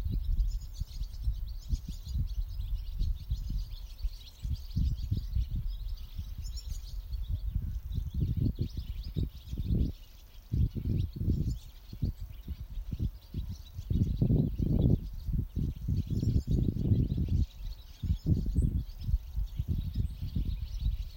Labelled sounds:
Barn Swallow (Hirundo rustica)
- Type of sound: call